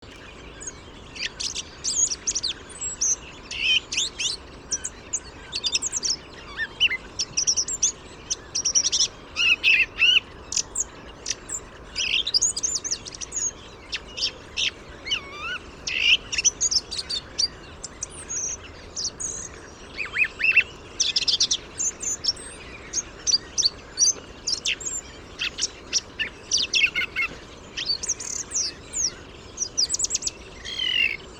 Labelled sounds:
Song Thrush (Turdus philomelos)
- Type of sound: song
- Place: Paris, Paris, Île-de-France, France
- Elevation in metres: 50
- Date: 2014-01-01 09:30
- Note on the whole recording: babille